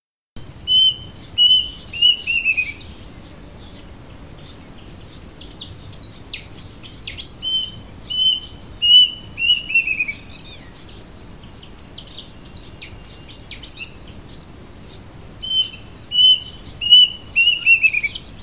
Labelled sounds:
Plaintive Cuckoo (Cacomantis merulinus)
- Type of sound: song
- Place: Tambon Pong Daeng, Amphoe Mueang Tak, Chang Wat Tak, Thailand
- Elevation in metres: 140
- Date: 2020-07-23 11:30